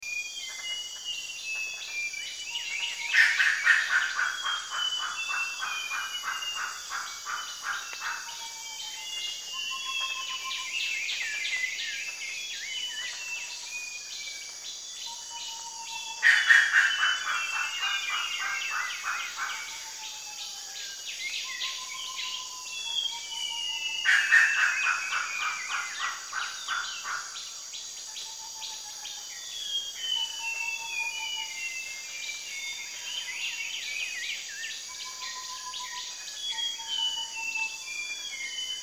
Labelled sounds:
Malayan Peacock-Pheasant (Polyplectron malacense)
- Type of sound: call
- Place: Sungai Relau, Pahang, Malaysia
- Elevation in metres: 166
- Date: 2010-08-31 10:33